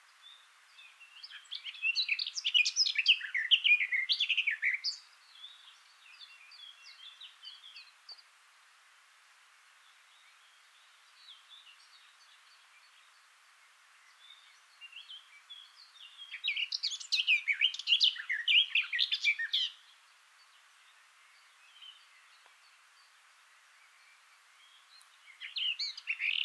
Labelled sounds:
Garden Warbler (Sylvia borin)
- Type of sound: song
- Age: adult
- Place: Bieszczadzki NP, Poland
- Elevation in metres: 700
- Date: 2020-05-29 13:00